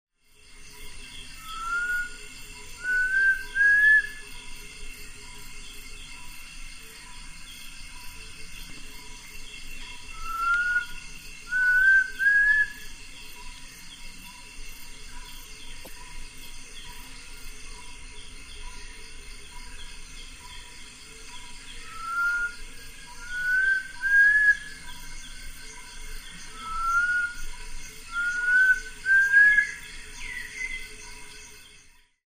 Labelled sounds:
Finsch's Rufous Thrush (Stizorhina finschi)
- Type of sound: song
- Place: Atewa Range, Sagyimase, Ghana
- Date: 2022-03-11 15:30